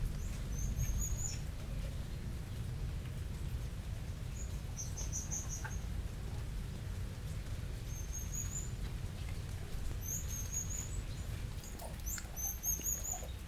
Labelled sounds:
Crowned Slaty Flycatcher (Griseotyrannus aurantioatrocristatus)
- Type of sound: song
- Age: adult
- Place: Porto Franco, Maranhão Ecopousada Brasil, Brazil
- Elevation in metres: 280
- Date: 2019-07-14 9:08
- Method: in the hand